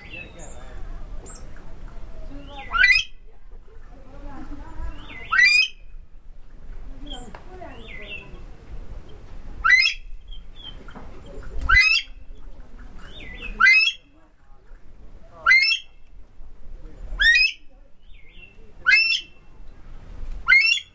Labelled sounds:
Himalayan Monal (Lophophorus impejanus)